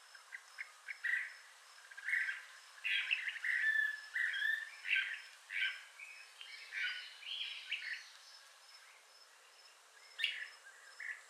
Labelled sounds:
Brown-crested Flycatcher (Myiarchus tyrannulus)